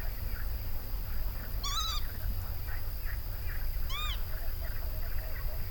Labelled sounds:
Northern Lapwing (Vanellus vanellus)
- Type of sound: nocturnal flight call
- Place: Mas d'Agon, Camargue, France
- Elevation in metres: 0
- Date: 2023-07-23 00:30